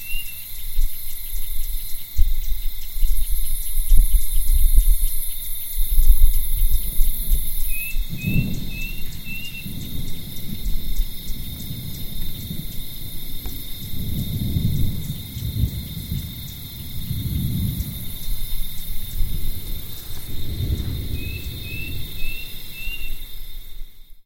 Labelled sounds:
Striped Cuckoo (Tapera naevia)
- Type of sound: song